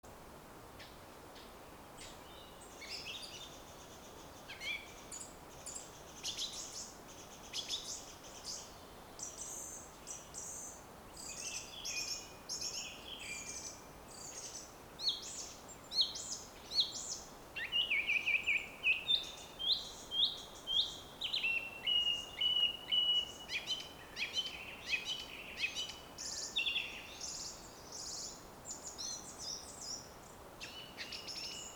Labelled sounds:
Song Thrush (Turdus philomelos)
- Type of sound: song
- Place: Sym, Astara, Azerbaijan
- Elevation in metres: 500
- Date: 2019-04-15 19:00